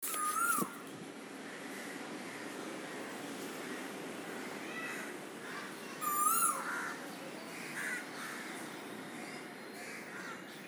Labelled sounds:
Asian Koel (Eudynamys scolopaceus)
- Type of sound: song, subsong
- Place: Mumbai, Mumbai Suburban, Maharashtra, India
- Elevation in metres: 20
- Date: 2020-04-02 08:00